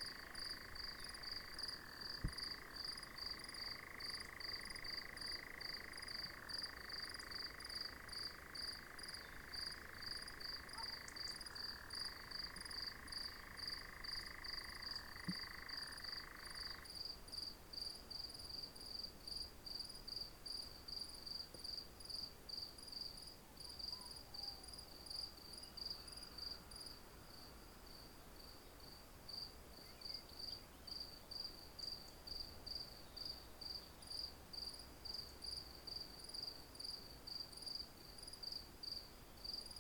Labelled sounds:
European Nightjar (Caprimulgus europaeus)
- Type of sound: song